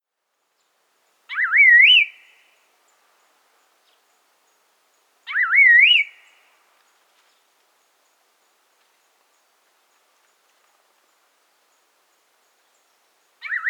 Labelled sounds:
Assam Laughingthrush (Trochalopteron chrysopterum)
- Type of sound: song
- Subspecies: erythrolaemum
- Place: Mount Victoria, Myanmar
- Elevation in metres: 2450
- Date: 2019-11-21 16:38
- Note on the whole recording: Unseen individual approaching in thick undergrowth. Same individual as XC507997